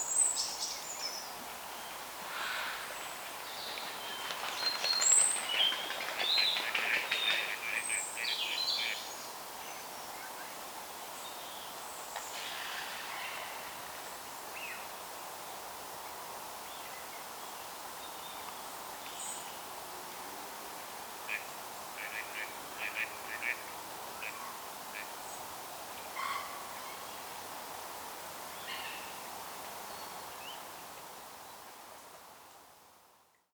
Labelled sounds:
Gadwall (Mareca strepera)
- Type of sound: call